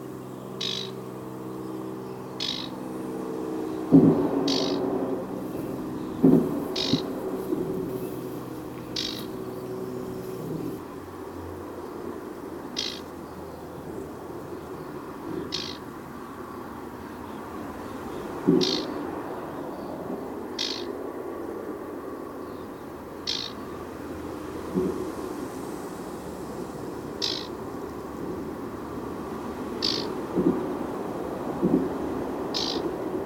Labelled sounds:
Marsh Warbler (Acrocephalus palustris)